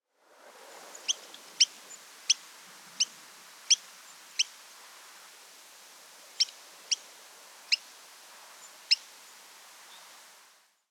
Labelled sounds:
Slaty-backed Thornbill (Acanthiza robustirostris)
- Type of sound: call
- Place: Mount Gibson Sanctuary, Western Australia, Australia
- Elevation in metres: 340
- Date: 2017-08-02 08:30